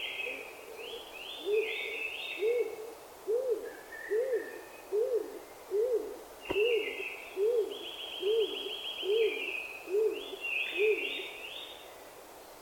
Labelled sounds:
Stock Dove (Columba oenas)
- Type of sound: song
- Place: Stolowe Mts. Nat. Park, kłodzki, Województwo dolnośląskie, Poland
- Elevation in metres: 600
- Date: 2019-04-23 8:15